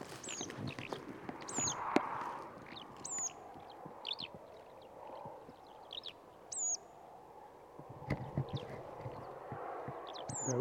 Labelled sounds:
Red-throated Pipit (Anthus cervinus)
- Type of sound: flight call
- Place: Arrondissement de Dole (near Chissey-sur-Loue), Jura, Bourgogne-Franche-Comté, France
- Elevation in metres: 220
- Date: 2022-10-06 15:30